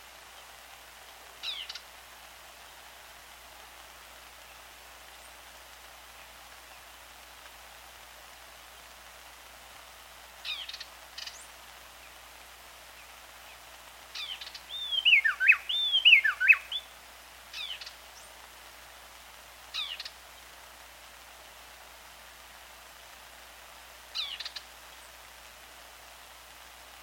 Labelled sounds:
Moustached Wren (Pheugopedius genibarbis)
- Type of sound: call, song
- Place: Ribeiro Gonçalves, state of Piauí, Brazil
- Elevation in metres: 400
- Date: 2012-10-07 16:30